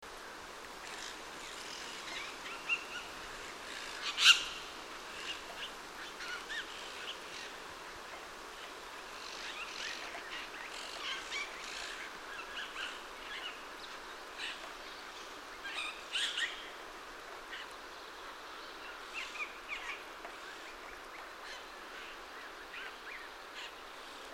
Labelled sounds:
Siberian Jay (Perisoreus infaustus)
- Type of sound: call
- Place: Mal. Emel, R. Podcherem, rayon Vuktyl, Komi, Russian Federation
- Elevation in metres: 280
- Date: 2004-06-20 09:00
- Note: A post-breeding group of Siberian Jays moving through a moist old-growth forest, in drizzling rain, far from roads and human habitation